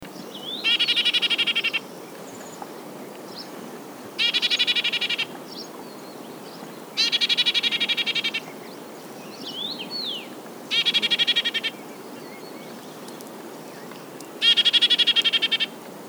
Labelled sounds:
Chinese White-browed Rosefinch (Carpodacus dubius)
- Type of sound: call
- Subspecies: dubius
- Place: Wolong-Balangshan Rd, tunnel area, Sichuan, China
- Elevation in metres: 3500
- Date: 2013-05-30 07:00